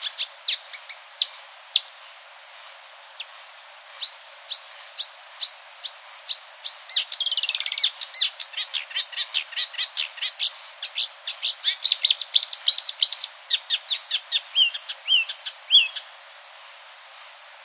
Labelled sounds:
Marsh Warbler (Acrocephalus palustris)